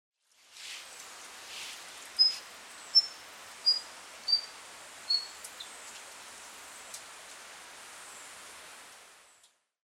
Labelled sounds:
Friendly Fantail (Rhipidura albolimbata)
- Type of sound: call
- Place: Bilbilokabip, Ok Tedi headwaters, Western Province, Papua New Guinea
- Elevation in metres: 1850
- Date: 2013-02-16 09:45